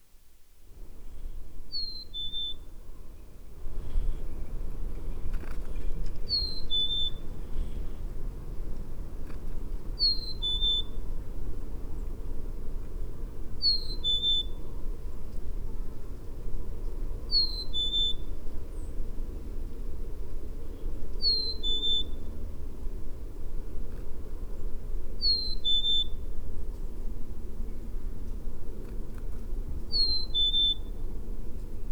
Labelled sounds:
Black-capped Chickadee (Poecile atricapillus)
- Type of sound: call, song
- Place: Clinton City Park, Henry County, Missouri, United States
- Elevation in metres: 240
- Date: 2023-02-20 15:00